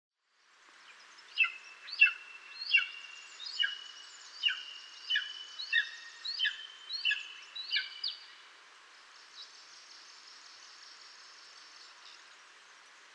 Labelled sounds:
Verreaux's Eagle (Aquila verreauxii)
- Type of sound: call
- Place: Kransvleipoort, Clanwilliam, Western Cape, South Africa
- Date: 2017-09-23 08:00
- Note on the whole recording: Presumably this species. Sound came from a raptor nest on a cliff wall. No birds seen, but two Verreaux Eagles were around